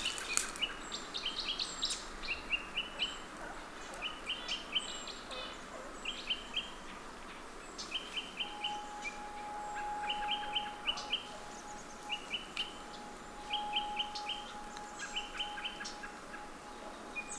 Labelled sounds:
Red Crossbill (Loxia curvirostra)